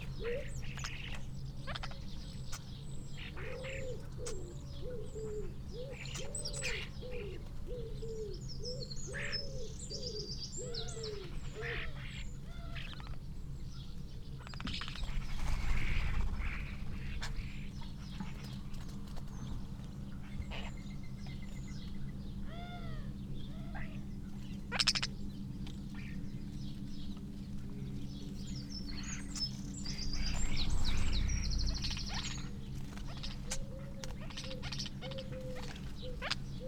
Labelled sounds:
Common Starling (Sturnus vulgaris)